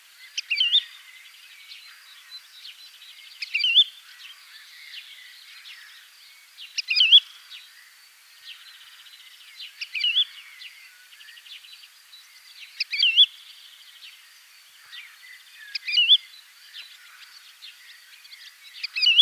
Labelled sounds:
Woodlark (Lullula arborea)
- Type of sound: call
- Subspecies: pallida
- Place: Tsodoreti, Mtskheta-Mtianeti, Georgia
- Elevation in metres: 950
- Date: 2019-06-06 04:00